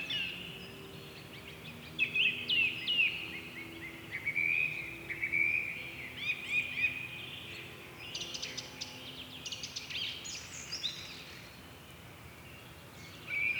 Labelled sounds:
Song Thrush (Turdus philomelos)
- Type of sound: song